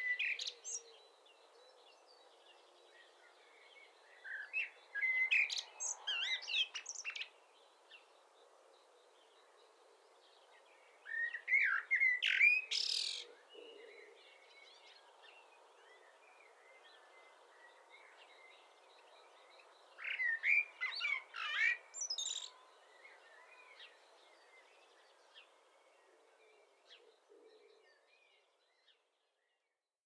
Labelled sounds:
Common Blackbird (Turdus merula)
- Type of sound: song